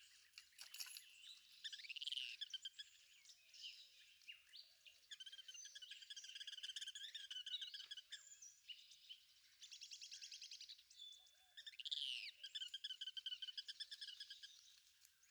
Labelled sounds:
Thick-billed Kingbird (Tyrannus crassirostris)
- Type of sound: call